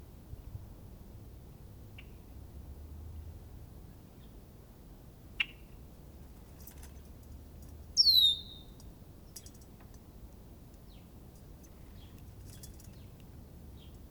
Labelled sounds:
Red-winged Blackbird (Agelaius phoeniceus)
- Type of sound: call
- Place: Cut Bank, Glacier County, Montana, United States
- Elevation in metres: 1100
- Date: 2016-05-31 18:51